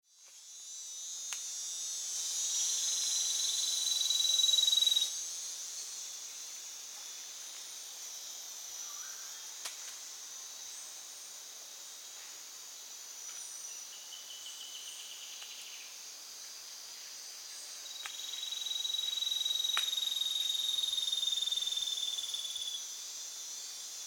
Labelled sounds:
White-chested Puffbird (Malacoptila fusca)
- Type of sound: song
- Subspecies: fusca
- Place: Reserve Naturelle de la Trinite, French Guiana
- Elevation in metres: 120
- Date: 2009-10-17
- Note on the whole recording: natural recording, at dawn